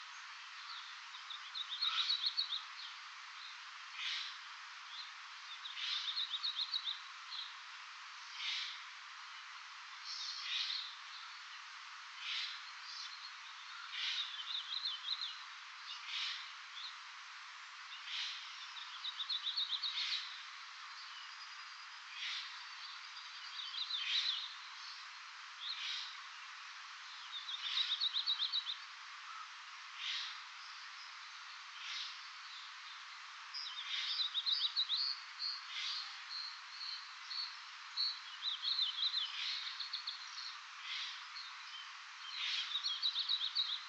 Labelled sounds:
Painted Whitestart (Myioborus pictus)
- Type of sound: song